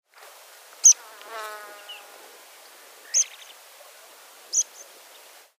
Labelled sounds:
Water Pipit (Anthus spinoletta)
- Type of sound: flight call
- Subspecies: coutellii
- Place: Barr al Hikman, Oman
- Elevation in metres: 0
- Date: 2012-11-15 11:45